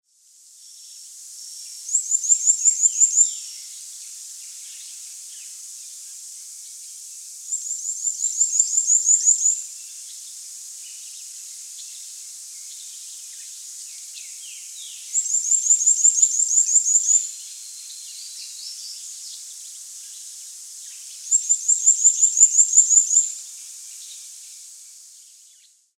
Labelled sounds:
Fawn-breasted Tanager (Pipraeidea melanonota)
- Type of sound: song
- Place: PN Iguazu, Misiones, Argentina
- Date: 1993-11-10